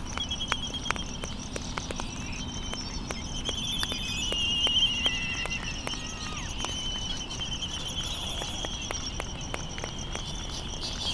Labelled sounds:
Laysan Albatross (Phoebastria immutabilis)